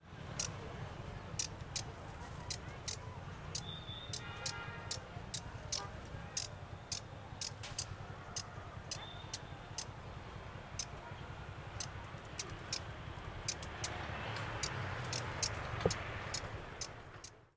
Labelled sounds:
Aberrant Bush Warbler (Horornis flavolivaceus)
- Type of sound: alarm call, call
- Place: Sukha, Nainital, Uttarakhand, India
- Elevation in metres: 1500
- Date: 2016-12-31 17:30
- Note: Bird in scrubby edge of fields, calling incessantly whilst moving